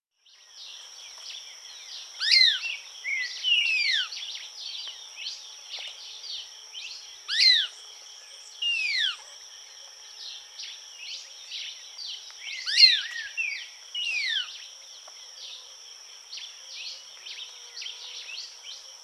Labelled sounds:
Maranon Spinetail (Synallaxis maranonica)
- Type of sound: song
- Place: Chirinos road, Cajamarca, Peru
- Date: 2007-12-27 06:30
- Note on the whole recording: ID certainty 100%. (Archiv. tape 522 side A track 130 seq. A)